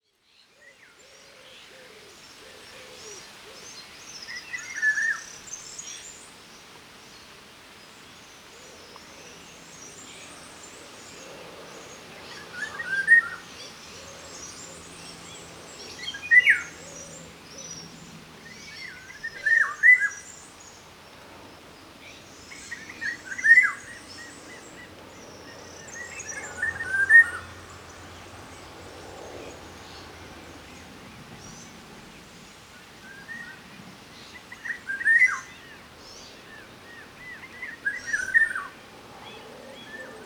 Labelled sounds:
Eurasian Golden Oriole (Oriolus oriolus)
- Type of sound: call, song
- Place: Ribeira da Assêca - Ponte São Domingos, Tavira, Faro, Portugal
- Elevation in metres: 10
- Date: 2020-07-21 08:47